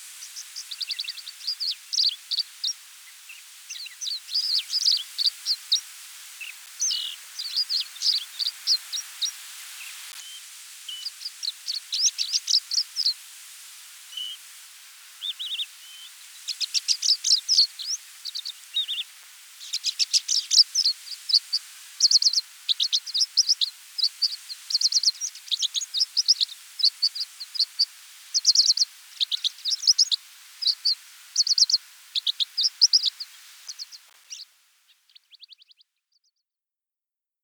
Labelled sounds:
Horsfield's Bush Lark (Mirafra javanica)